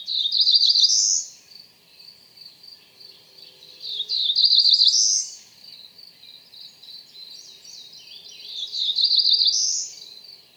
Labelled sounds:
Cerulean Warbler (Setophaga cerulea)
- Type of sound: song